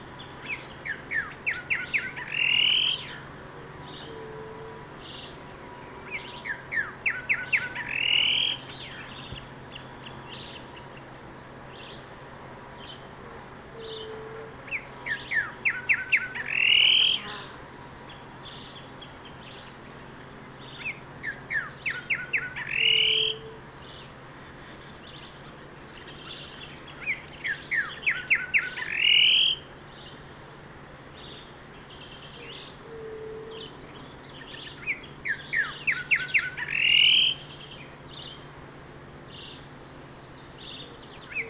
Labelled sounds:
Blue-grey Saltator (Saltator coerulescens)
- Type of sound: song
- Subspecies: coerulescens
- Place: Victoria, Entre Ríos, Argentina
- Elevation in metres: 10
- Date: 2021-12-26 13:30
- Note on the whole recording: Vocalizando en un monte abierto de Salix humboltiana Singing in an open forest of Salix humboltiana